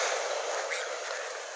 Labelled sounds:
Bonaparte's Gull (Chroicocephalus philadelphia)
- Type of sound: call
- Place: South Amboy, Middlesex County, New Jersey, United States
- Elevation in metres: 0
- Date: 2023-01-06 09:30